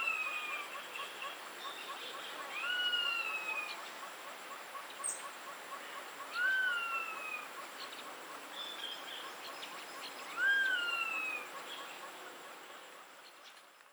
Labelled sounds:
Lizard Buzzard (Kaupifalco monogrammicus)
- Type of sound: call